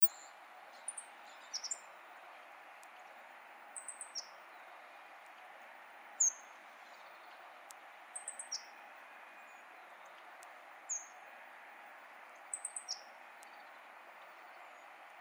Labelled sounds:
Meadow Bunting (Emberiza cioides)
- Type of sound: call
- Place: 济南市, 山东省, China
- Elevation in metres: 140
- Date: 2023-04-15 08:00